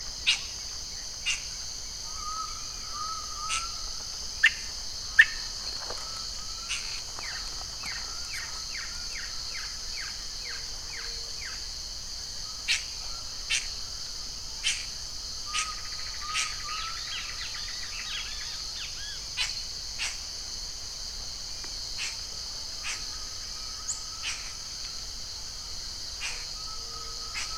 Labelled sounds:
Thrush-like Wren (Campylorhynchus turdinus)
- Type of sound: call
- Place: Pantanal, Porto Jofre area, Mato Grosso, Brazil
- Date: 2005-07-28 17:00
- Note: ID certainty 95%. (Archiv. tape 377 side A track 2 seq. A)